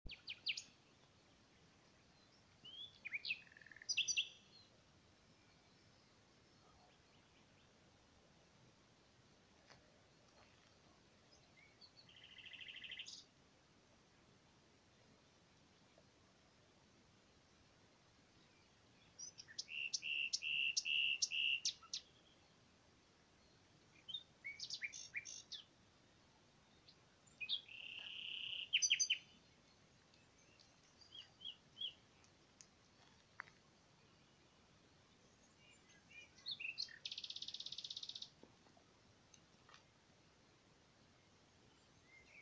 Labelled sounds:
Common Nightingale (Luscinia megarhynchos)
- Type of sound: song
- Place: Axarquía (near Torrox), Málaga, Andalucía, Spain
- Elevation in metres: 70
- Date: 2020-05-17 21:31